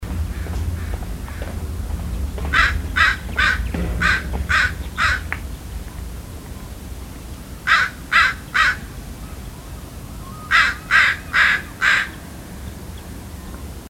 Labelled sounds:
American Crow (Corvus brachyrhynchos)
- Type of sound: call
- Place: British Columbia: Vancouver Island: Esquimalt, Victoria, Canada
- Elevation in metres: 0
- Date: 2017-07-29 08:51